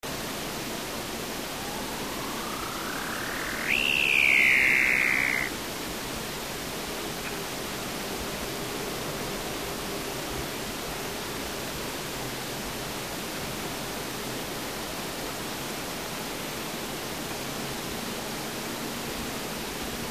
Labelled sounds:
Swallow-tailed Nightjar (Uropsalis segmentata)
- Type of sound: song
- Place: El Cañadon, Cochabamba, Bolivia
- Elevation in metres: 3200
- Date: 1999-08-19 21:00